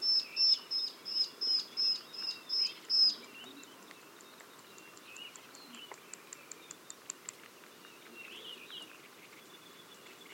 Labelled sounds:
Wing-snapping Cisticola (Cisticola ayresii)